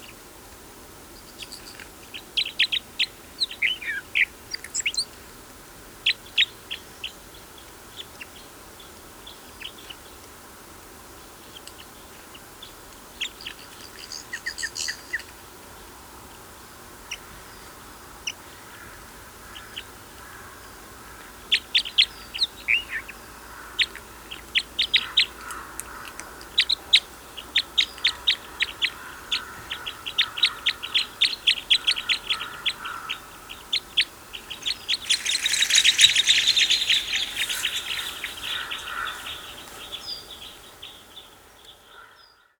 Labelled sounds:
Red Crossbill (Loxia curvirostra)